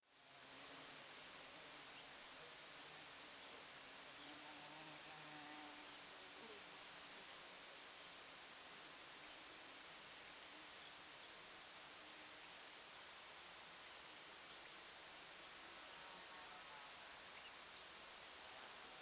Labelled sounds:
Tree Pipit (Anthus trivialis)
- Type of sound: flight call
- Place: Trizac, Cantal, Auvergne-Rhône-Alpes, France
- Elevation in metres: 1300
- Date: 2017-08-28 12:20